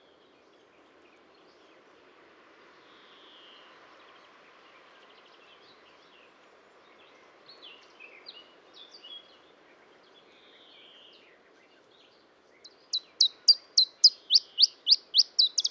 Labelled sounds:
Iberian Chiffchaff (Phylloscopus ibericus)
- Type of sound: song